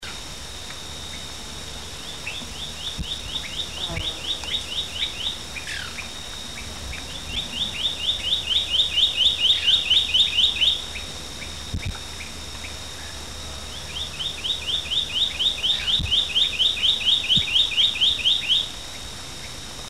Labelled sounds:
Scrub Greenlet (Hylophilus flavipes)
- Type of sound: song
- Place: Finca La Pradera, Parroquia Remolinos, Municipio Puerto Lopez, Meta, Colombia
- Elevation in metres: 400
- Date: 2000-04-19